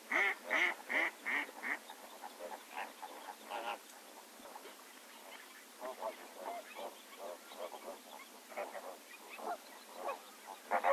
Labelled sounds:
Greater Flamingo (Phoenicopterus roseus)
- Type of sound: call